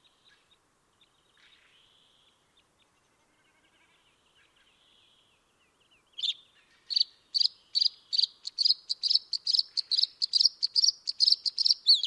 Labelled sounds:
Bluethroat (Luscinia svecica)
- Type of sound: song